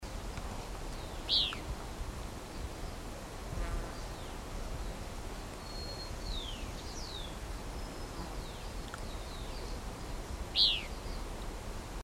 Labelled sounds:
Mountain Elaenia (Elaenia frantzii)
- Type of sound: call
- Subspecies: pudica
- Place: Finca Yerbabuenal (sobre Toche), canon del rio Toche, Tolima, Colombia
- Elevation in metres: 2400
- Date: 1998-06-22 10:35